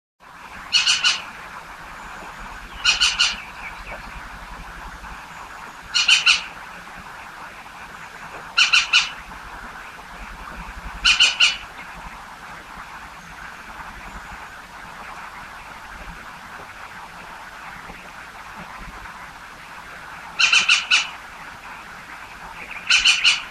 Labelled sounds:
European Green Woodpecker (Picus viridis)
- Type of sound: call
- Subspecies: karelini
- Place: Martviloto, Strelcha, Pazardzhik Province, Bulgaria
- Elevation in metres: 480
- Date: 2015-06-07 17:57